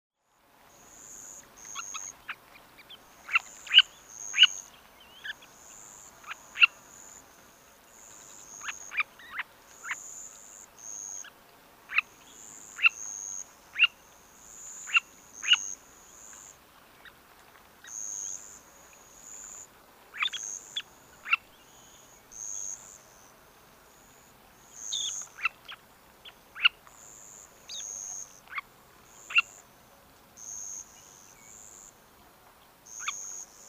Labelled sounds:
Semipalmated Plover (Charadrius semipalmatus)
- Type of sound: call
- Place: Merritt Island NWR, Pumphouse Road, Brevard County, Florida, United States
- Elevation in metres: 0
- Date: 2018-05-10 08:30